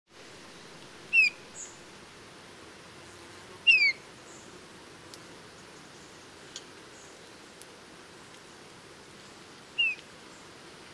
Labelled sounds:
Eurasian Bullfinch (Pyrrhula pyrrhula)
- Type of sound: call
- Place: Källedalen, Fröstorp, Tibro, Västergötland, Sweden
- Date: 2010-07-31 17:06